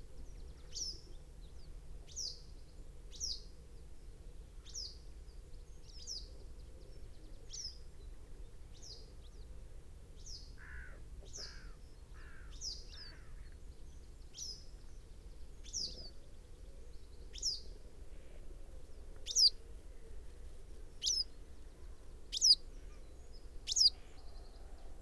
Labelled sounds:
Western Yellow Wagtail (Motacilla flava)